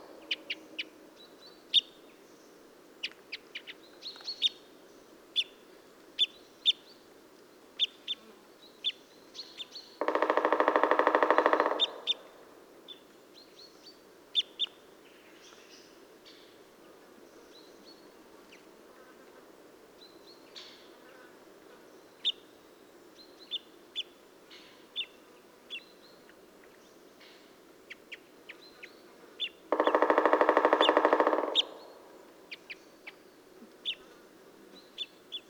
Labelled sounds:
Eurasian Three-toed Woodpecker (Picoides tridactylus)
- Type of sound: drumming